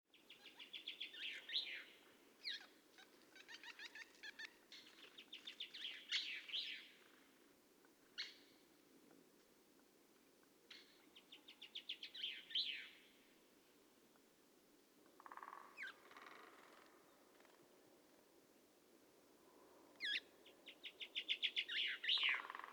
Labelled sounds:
Tenerife Blue Chaffinch (Fringilla teydea)
- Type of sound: call, song
- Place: Pinar Chio, Tenerife, Canarias, Spain
- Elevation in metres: 1500
- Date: 2016-12-27 08:30